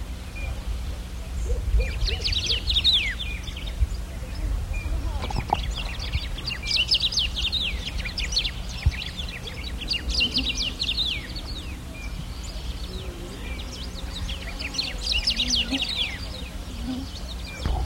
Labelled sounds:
Black-throated Saltator (Saltatricula atricollis)
- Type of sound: song